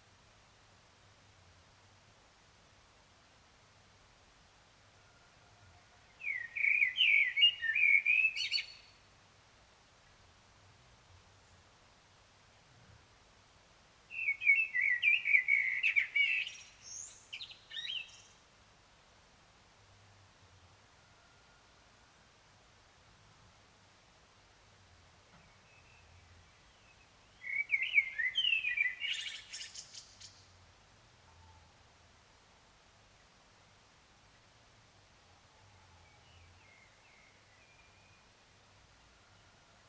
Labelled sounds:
Common Blackbird (Turdus merula)
- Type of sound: song